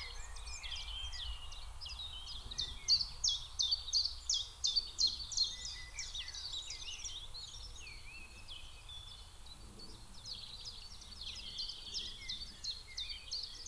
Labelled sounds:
Common Chiffchaff (Phylloscopus collybita)
- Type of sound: song